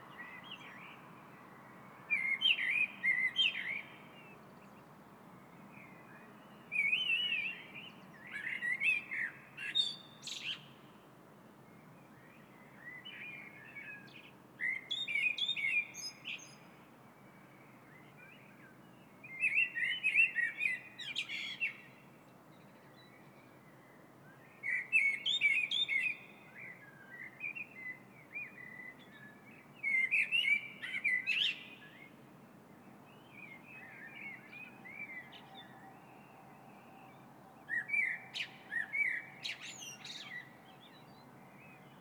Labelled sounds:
Common Blackbird (Turdus merula)